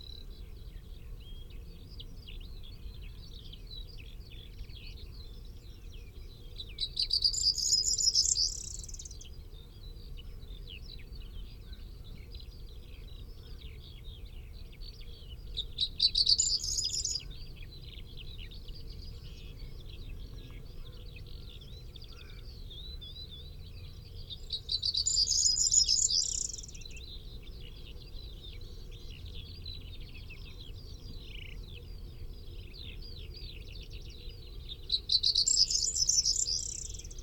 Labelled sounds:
Corn Bunting (Emberiza calandra)
- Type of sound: song